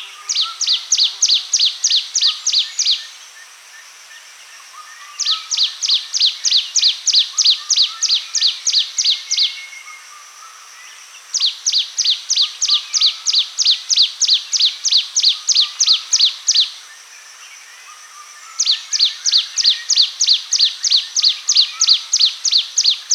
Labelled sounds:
Rufescent Prinia (Prinia rufescens)
- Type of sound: song